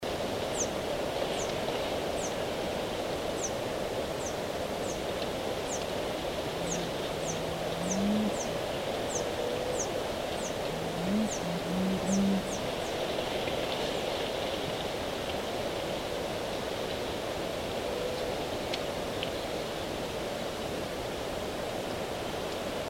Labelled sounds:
Crestless Curassow (Mitu tomentosum)
- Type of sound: song
- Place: La Pista / Aeropuerto de Araracuara, Solano, Caquetá, Colombia
- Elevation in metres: 240
- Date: 2022-02-20 10:00